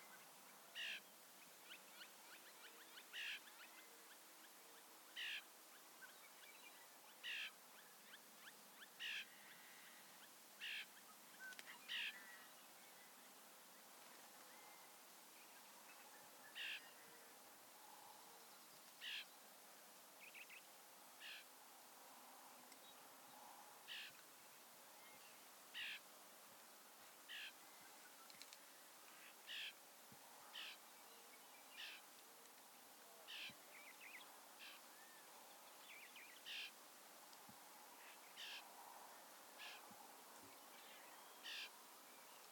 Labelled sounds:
Phainopepla (Phainopepla nitens)
- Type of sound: begging call